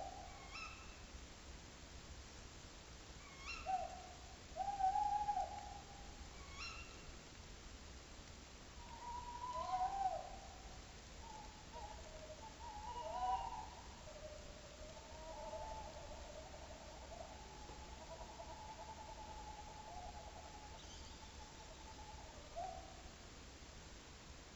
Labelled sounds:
Tawny Owl (Strix aluco)
- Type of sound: song